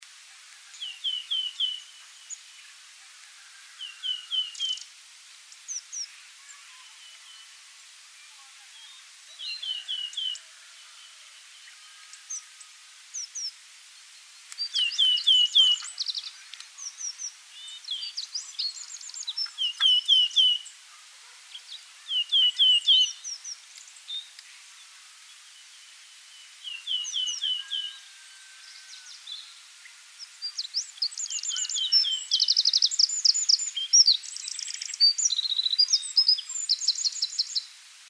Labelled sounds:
Caspian Tit (Poecile hyrcanus)
- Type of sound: song
- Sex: male
- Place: Mastail, Lerik, Ardabil Province, Azerbaijan
- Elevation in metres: 1200
- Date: 2022-03-02 11:00